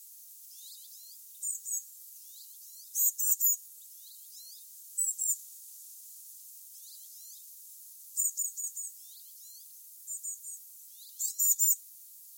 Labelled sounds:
Coal Tit (Periparus ater)
- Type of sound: call